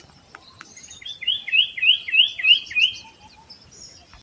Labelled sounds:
Black-headed Cuckooshrike (Lalage melanoptera)
- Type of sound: call
- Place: Bengaluru, Bangalore Urban, Karnataka, India
- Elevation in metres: 850
- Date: 2021-04-12 08:00
- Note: Heard the call near a water stream covered with thick canopy of trees